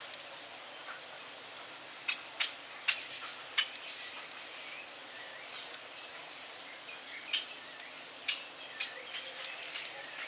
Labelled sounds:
Antillean Crested Hummingbird (Orthorhyncus cristatus)
- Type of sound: call
- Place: Castries, St Lucia
- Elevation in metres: 20
- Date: 2005-07-12 13:00